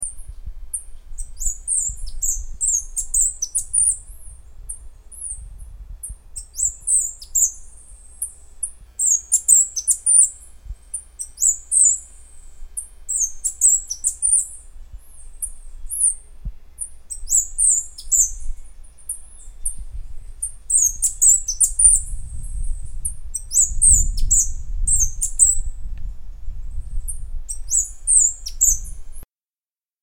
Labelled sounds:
Chestnut-capped Brushfinch (Arremon brunneinucha)
- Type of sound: ? song
- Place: Am Mexico Mexico, Oaxaca, Road 175 Km 90-
- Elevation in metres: 80
- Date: 2012-03-06 8:30